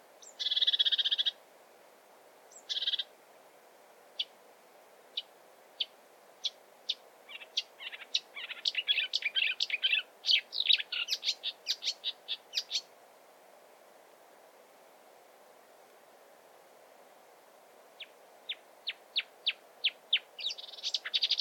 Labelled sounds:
Marsh Warbler (Acrocephalus palustris)
- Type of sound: song